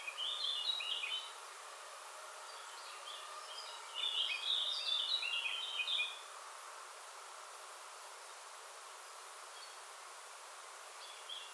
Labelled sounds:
Eurasian Blackcap (Sylvia atricapilla)
- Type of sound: song